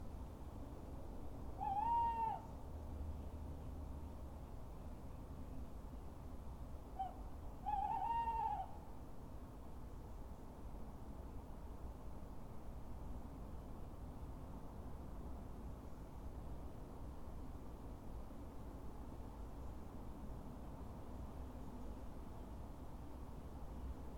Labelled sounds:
Tawny Owl (Strix aluco)
- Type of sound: call, song
- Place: Great Britain (near London), Greater London, England, United Kingdom
- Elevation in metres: 70
- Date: 2020-07-28 04:25